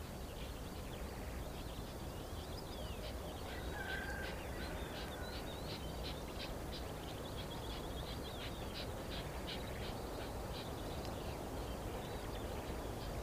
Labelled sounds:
Eurasian Hoopoe (Upupa epops)
- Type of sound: song